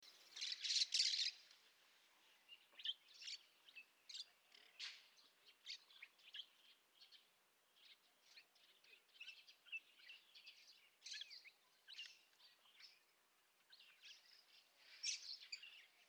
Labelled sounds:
White-cheeked Starling (Spodiopsar cineraceus)
- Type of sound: call
- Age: adult
- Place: Farm, Fengxian, Shang Hai Shi, China
- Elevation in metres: 0
- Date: 2018-11-25 08:10